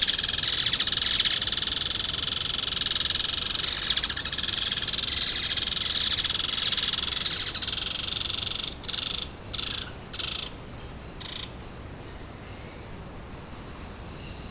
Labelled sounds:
Plain Softtail (Thripophaga fusciceps)
- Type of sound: song